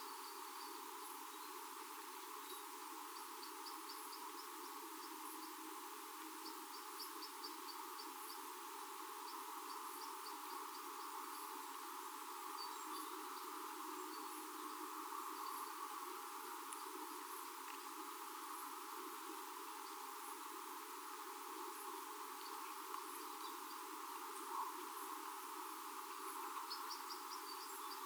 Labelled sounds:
Common Blackbird (Turdus merula)